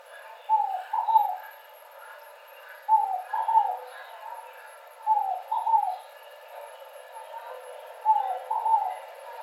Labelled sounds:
Scaled Dove (Columbina squammata)
- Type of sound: song
- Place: Aracati, Ceará, Brazil
- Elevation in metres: 50
- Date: 2019-01-30 09:30